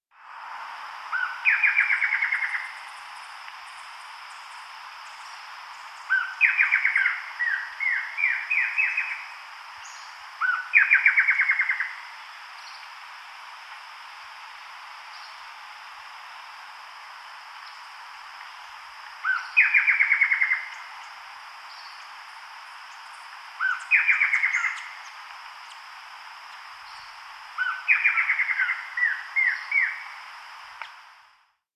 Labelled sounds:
Blackish Antbird (Cercomacroides nigrescens)
- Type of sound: song
- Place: Abra Patricia road, San Martín, Peru
- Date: 2007-12-30 16:15
- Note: ID certainty 100%. (Archiv. tape 523 side A track 224 seq. A)